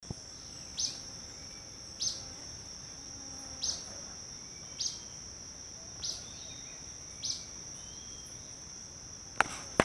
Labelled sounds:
Acadian Flycatcher (Empidonax virescens)
- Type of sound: song
- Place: Monte Carmelo, Trujillo, Venezuela
- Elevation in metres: 1000
- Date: 2018-01-27 16:38
- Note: Bosque de galeria vocalizando muy frecuente al detenerse despues de alimentarse. Vocaliza basicamente al quedarse quieto